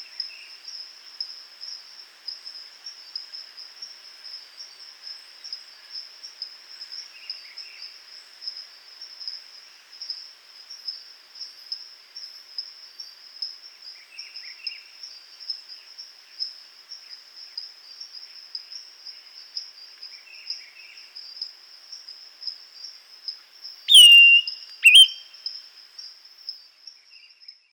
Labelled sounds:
Greenish Schiffornis (Schiffornis virescens)
- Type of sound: Song